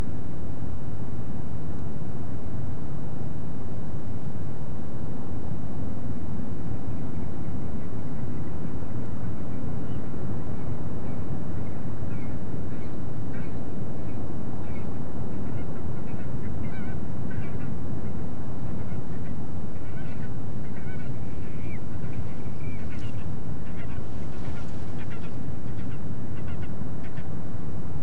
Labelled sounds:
Greylag Goose (Anser anser)
- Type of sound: nocturnal flight call
- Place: Ladys Island Chruch (near Our lady's Island), Wexford, County Wexford, Ireland
- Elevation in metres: 10
- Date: 2022-04-11 00:00